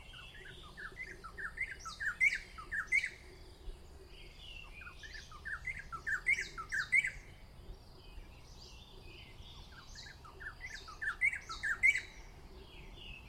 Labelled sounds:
White-browed Robin-Chat (Cossypha heuglini)
- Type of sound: song
- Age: adult
- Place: Wild Fig Farm, Wild Fig Country Estate, South Africa
- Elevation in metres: 900
- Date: 2018-12-24 08:30